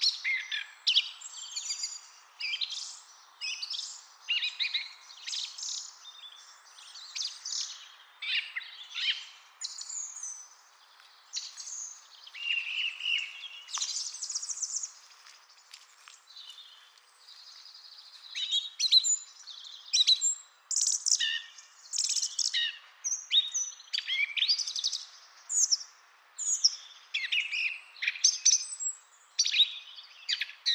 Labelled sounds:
Song Thrush (Turdus philomelos)
- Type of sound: song